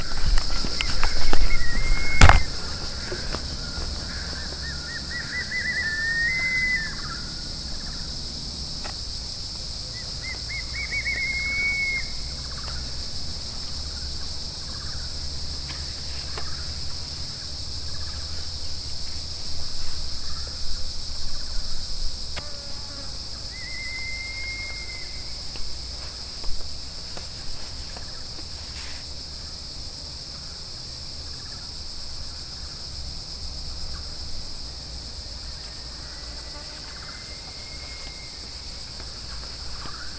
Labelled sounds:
Mountain Serpent Eagle (Spilornis kinabaluensis)
- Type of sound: call
- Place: Mt Kinablau, Malaysia
- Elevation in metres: 1600
- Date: 2019-04-03 09:30